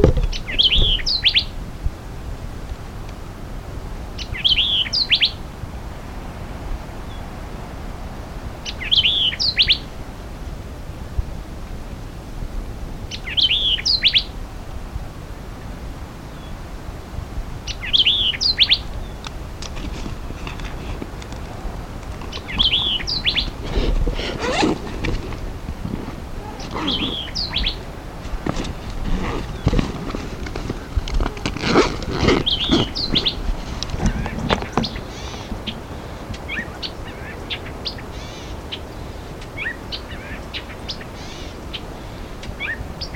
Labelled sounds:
White-eyed Vireo (Vireo griseus)
- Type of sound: song